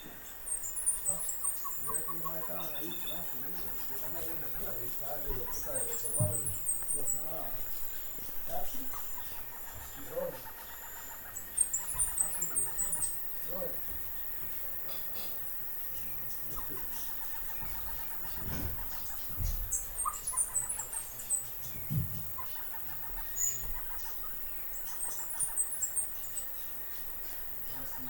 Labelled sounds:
Orange-billed Sparrow (Arremon aurantiirostris)
- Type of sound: song
- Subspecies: aurantiirostris
- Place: Bosque del Rio Tigre Lodge, Osa Peninsula, Costa Rica
- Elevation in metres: 80
- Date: 2020-03-06 11:00